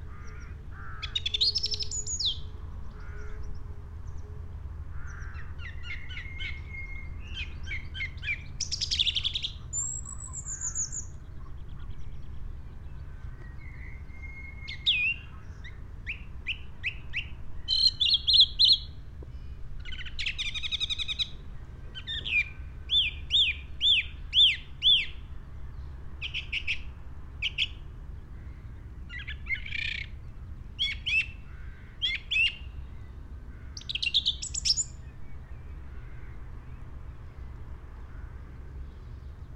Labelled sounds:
Song Thrush (Turdus philomelos)
- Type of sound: song